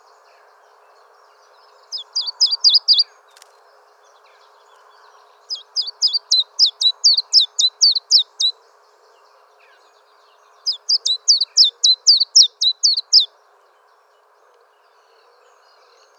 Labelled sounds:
Willow Warbler (Phylloscopus trochilus)